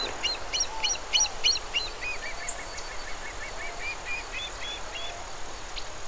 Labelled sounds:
Common Black Hawk (Buteogallus anthracinus)
- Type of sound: call
- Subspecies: subtilis
- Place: Boca del Cielo, Chiapas, Mexico
- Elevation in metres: 0
- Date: 2001-03-17 10:30
- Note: ID certainty 100%. (Archiv. tape 123 side B track 45 seq. B)